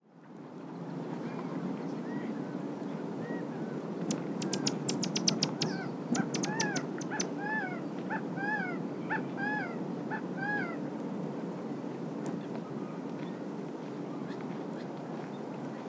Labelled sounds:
Gambel's Quail (Callipepla gambelii)
- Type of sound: call, song
- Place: Salton Sea NWR headquarters, California, United States
- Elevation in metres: -70
- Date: 2017-02-15 13:44